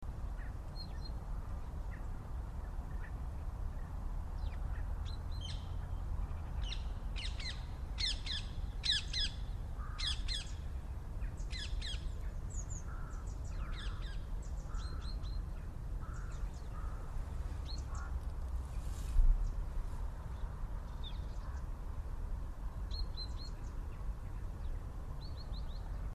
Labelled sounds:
Rose-ringed Parakeet (Psittacula krameri)
- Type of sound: alarm call
- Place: Neuenheimer Feld, Rhein-Neckar-Kreis (near Heidelberg), Karlsruhe, Baden-Württemberg, Germany
- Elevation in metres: 110
- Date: 2018-12-25 12:18